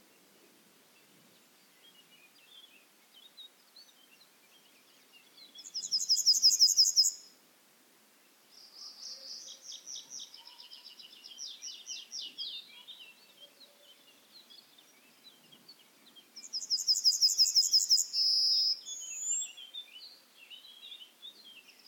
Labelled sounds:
Yellowhammer (Emberiza citrinella)
- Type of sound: song